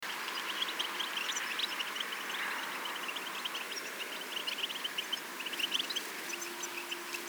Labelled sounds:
European Goldfinch (Carduelis carduelis)
- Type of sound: flight call
- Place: Gmina Karczew (near Karczew), Otwock County, Masovian Voivodeship, Poland
- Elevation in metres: 80
- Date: 2013-10-19 16:42